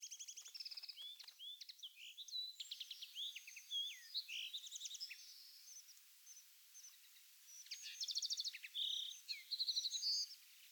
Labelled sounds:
Common Linnet (Linaria cannabina)
- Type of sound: song
- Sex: male
- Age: adult
- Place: Tjele, Viborg Municipality, Central Denmark Region, Denmark
- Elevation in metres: 40
- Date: 2021-04-03 09:19